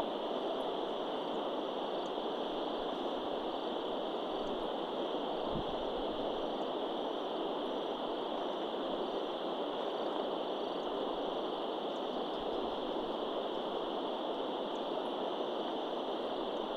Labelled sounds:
Usambara Eagle-Owl (Bubo vosseleri)
- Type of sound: song